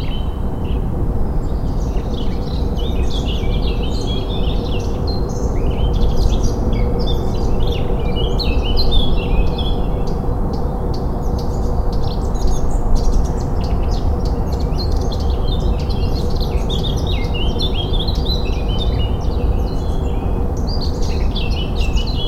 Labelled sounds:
Eurasian Blackcap (Sylvia atricapilla)